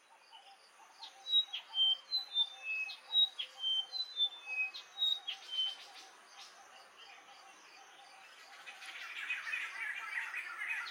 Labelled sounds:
Brown-throated Wattle-eye (Platysteira cyanea)
- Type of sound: song
- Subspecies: cyanea
- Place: Diembéring (dunes), Oussouye, Casamance, Senegal
- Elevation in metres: 5
- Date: 2016-10-14 07:00